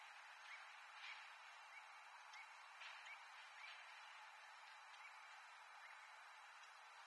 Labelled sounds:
Pied Avocet (Recurvirostra avosetta)
- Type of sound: nocturnal flight call
- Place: Bremerhaven, Bremen, Germany
- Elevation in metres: 10
- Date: 2023-06-20 00:30